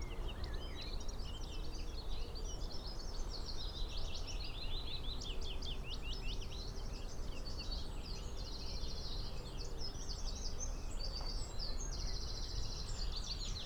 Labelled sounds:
Eurasian Blackcap (Sylvia atricapilla)
- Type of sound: song